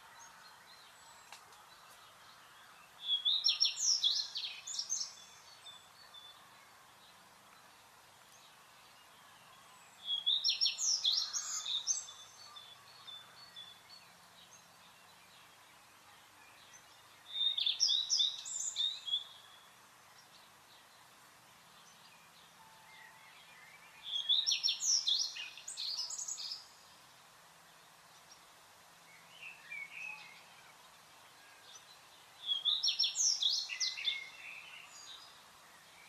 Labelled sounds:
Common Redstart (Phoenicurus phoenicurus)
- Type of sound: song